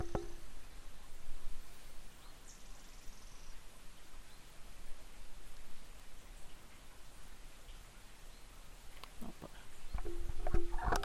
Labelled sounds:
Cinnamon Flycatcher (Pyrrhomyias cinnamomeus)
- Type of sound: call, song
- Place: San Andrés de Cuerquía, Antioquia, Colombia
- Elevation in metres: 2600
- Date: 2016-04-20 07:30
- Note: an individual was foraging on understory in an andean forest fragment (forest interior). Recording distance was 3 meters